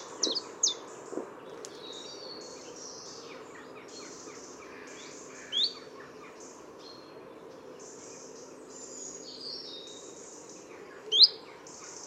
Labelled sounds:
Common Chiffchaff (Phylloscopus collybita)